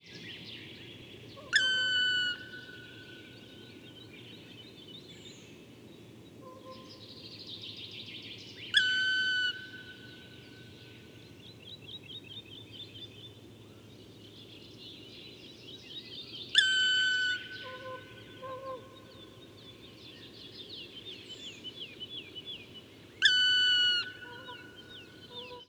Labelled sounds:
Black Woodpecker (Dryocopus martius)
- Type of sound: call
- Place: Valles pagasts, Latvia
- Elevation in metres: 60
- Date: 2006-04-12 08:46